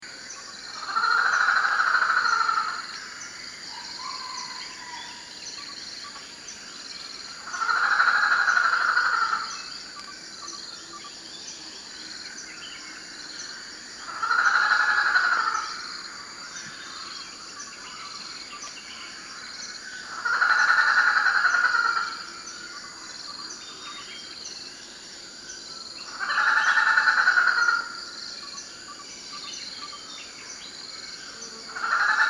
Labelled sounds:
Germain's Peacock-Pheasant (Polyplectron germaini)
- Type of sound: song
- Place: Cat Tien National Park, Cochinchina, Vietnam